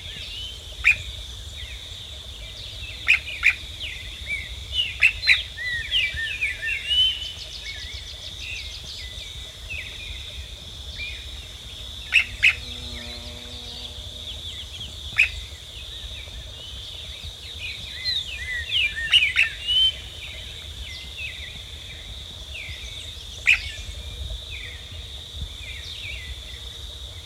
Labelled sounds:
Maranon Crescentchest (Melanopareia maranonica)
- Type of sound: call